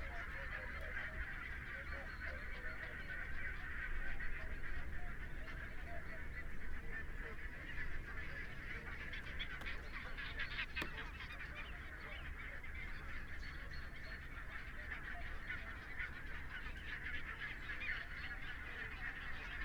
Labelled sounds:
Barnacle Goose (Branta leucopsis)